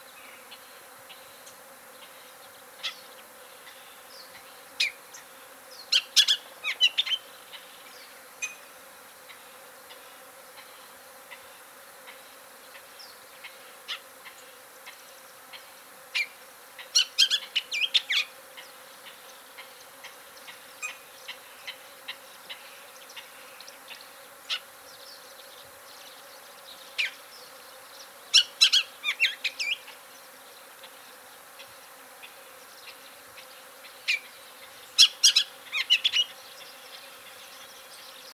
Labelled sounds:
Bullock's Oriole (Icterus bullockii)
- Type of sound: song